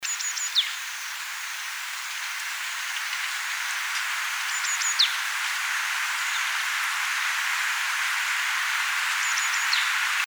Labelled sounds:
Green-backed Tit (Parus monticolus)
- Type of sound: song
- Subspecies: legendrei
- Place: east of Ho Tuyen Lam Lake, Dalat Plateau, Lam Ha District, Lâm Đồng, Vietnam
- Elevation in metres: 1500
- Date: 2014-03-09 10:53